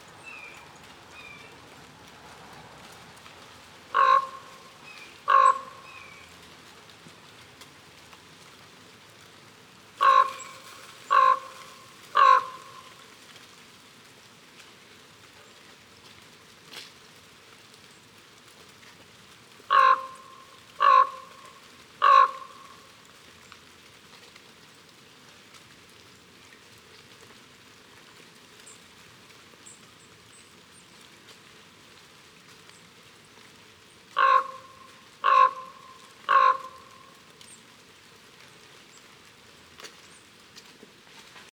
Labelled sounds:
Northern Raven (Corvus corax)
- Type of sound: call